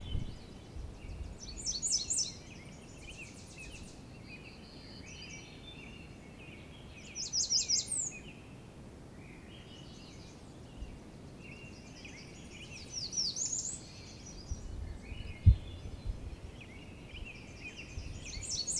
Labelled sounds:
American Redstart (Setophaga ruticilla)
- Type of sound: song
- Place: Bowman Lake GNP, Flathead County, Montana, United States
- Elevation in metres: 1200
- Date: 2016-06-16 19:21